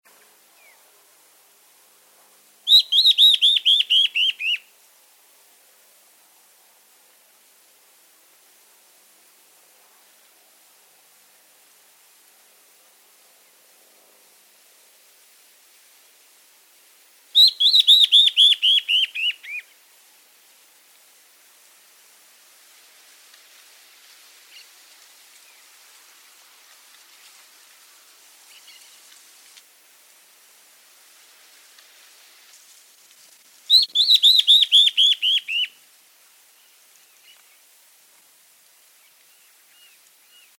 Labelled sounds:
Stripe-backed Antbird (Myrmorchilus strigilatus)
- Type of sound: song
- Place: Jardin Botanico Santa Cruz, Bolivia
- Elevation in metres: 400
- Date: 2007-06-29 08:30
- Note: Response to playback from the same female as in XC153580 after she flew in to playback, perching between 1-2m up in dense deciduous short-stature Chiquitano woodland. Appeared to be unpaired, and present at a site where the species is irregular at best